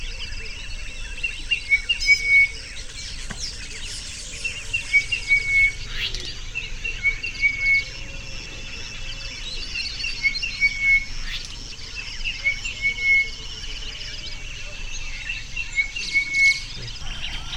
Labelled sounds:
Orange-breasted Bushshrike (Chlorophoneus sulfureopectus)
- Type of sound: song
- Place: north of Lk Mburo NP, Uganda
- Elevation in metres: 1300
- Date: 2020-03-02 10:00